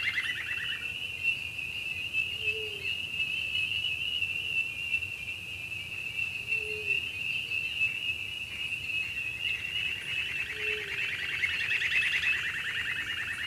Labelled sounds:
Black-banded Woodcreeper (Dendrocolaptes picumnus)
- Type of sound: song